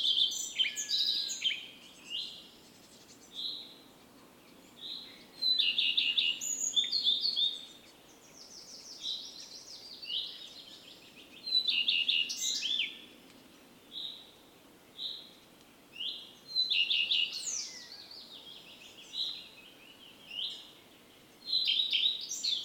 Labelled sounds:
Common Redstart (Phoenicurus phoenicurus)
- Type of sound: song